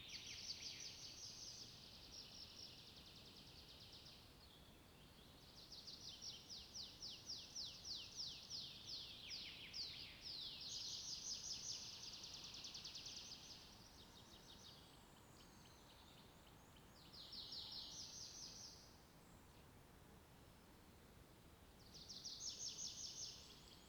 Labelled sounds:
Tree Pipit (Anthus trivialis)
- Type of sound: song